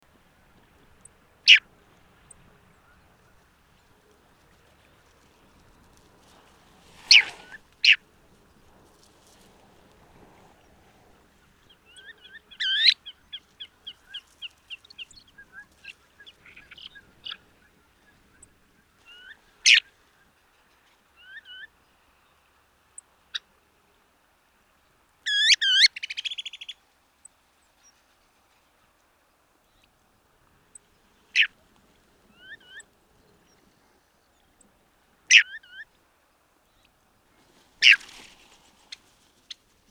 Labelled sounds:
Stilt Sandpiper (Calidris himantopus)
- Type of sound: call
- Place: Dalton Highway, Mile 405 Pipeline Access Road, North Slope Borough, Alaska, United States
- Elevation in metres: 30
- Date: 2014-07-02 18:40
- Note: alarm calls from the same pair as in XC203562